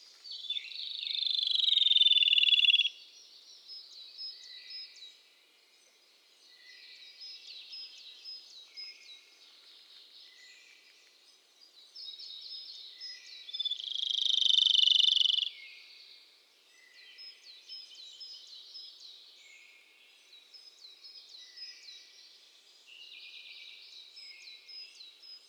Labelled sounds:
Rufous-tailed Robin (Larvivora sibilans)
- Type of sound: song